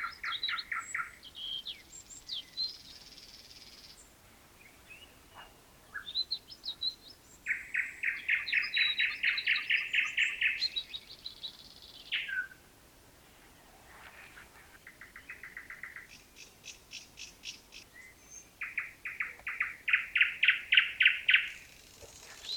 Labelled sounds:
Thrush Nightingale (Luscinia luscinia)
- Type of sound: song